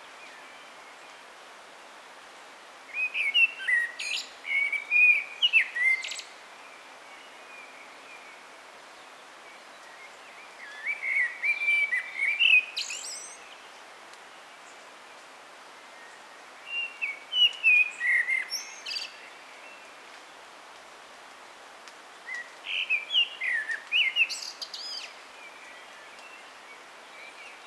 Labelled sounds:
Common Blackbird (Turdus merula)
- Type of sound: song